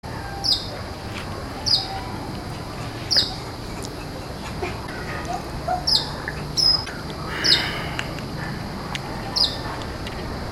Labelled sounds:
Coleto (Sarcops calvus)
- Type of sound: song
- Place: Puerto Galera, Oriental Mindoro, MIMAROPA, Philippines
- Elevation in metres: 340
- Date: 2016-10-19 08:00